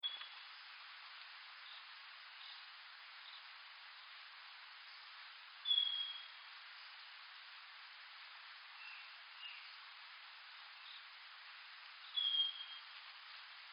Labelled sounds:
Southern Nightingale-Wren (Microcerculus marginatus)
- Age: adult
- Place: vía Santa Cecilia Pueblo Rico, Risaralda, Colombia
- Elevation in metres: 550
- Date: 2021-10-03 07:30